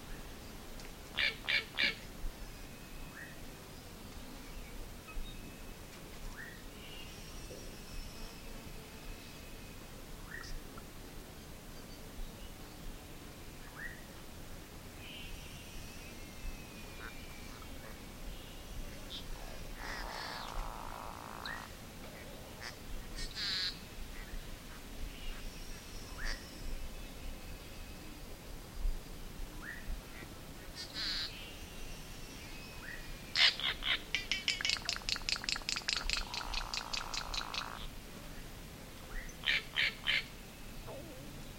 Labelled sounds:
Inca Jay (Cyanocorax yncas)
- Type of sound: call